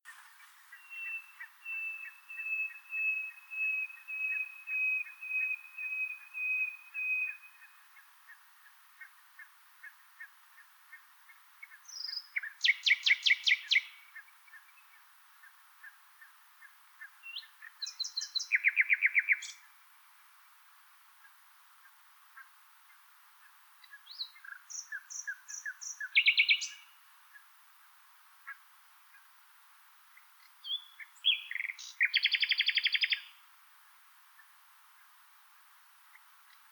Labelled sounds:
Common Nightingale (Luscinia megarhynchos)
- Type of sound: song
- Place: Vijfhoek Diemen, Netherlands
- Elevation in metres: 0
- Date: 2019-05-11 00:00
- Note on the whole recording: high pass filter due to traffic noise A1, and some filtering ... second part of the song I put the microphone in the back of my car against the wind